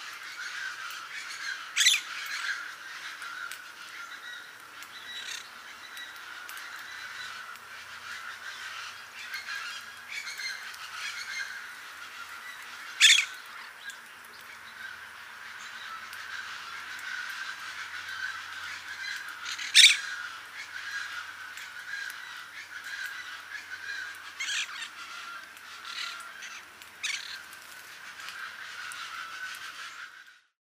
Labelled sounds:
Green Parakeet (Psittacara holochlorus)